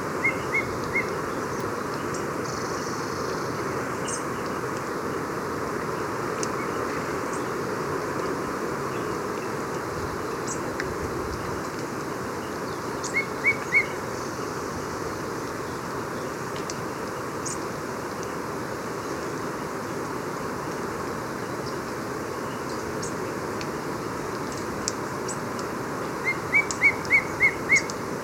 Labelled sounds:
Smoky Bush Tyrant (Myiotheretes fumigatus)
- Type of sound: call